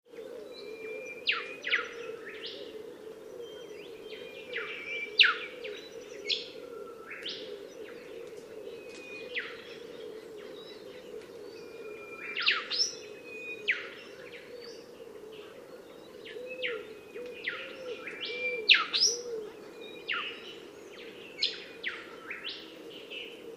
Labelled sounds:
Melanesian Whistler (Pachycephala chlorura)
- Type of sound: song
- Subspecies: littayei
- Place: Ouvea, New Caledonia, France
- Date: 2009-06-29